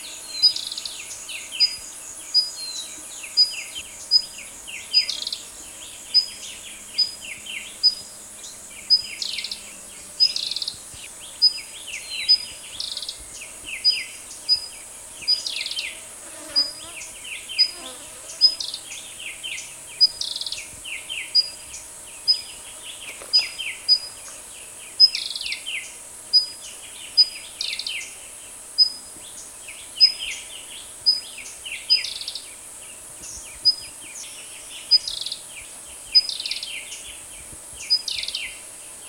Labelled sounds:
Little Pied Flycatcher (Ficedula westermanni)
- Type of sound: call
- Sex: male
- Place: Doi Suthep National Park, Thailand
- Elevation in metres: 1500
- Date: 1986-01-30 11:45
- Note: One male in middle storey of open evergreen forest, along summit road at 1550m